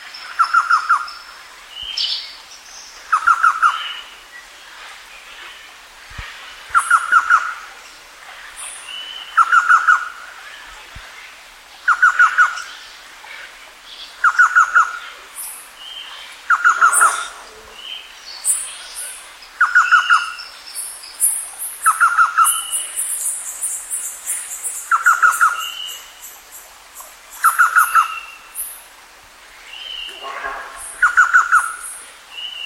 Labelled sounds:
Orange-breasted Trogon (Harpactes oreskios)
- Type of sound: song
- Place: Kaengkrachan National Park, Thailand
- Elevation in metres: 150
- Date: 2016-11-23 10:00